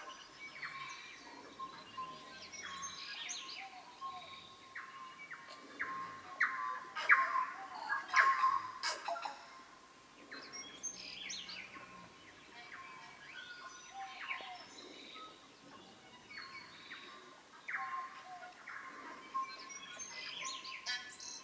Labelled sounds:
Tui (Prosthemadera novaeseelandiae)
- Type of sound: dawn song